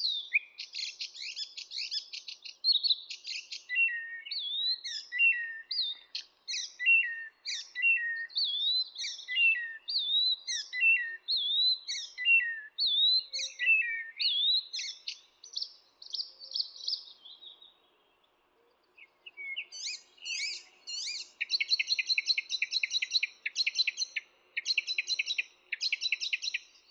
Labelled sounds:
Icterine Warbler (Hippolais icterina)
- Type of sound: song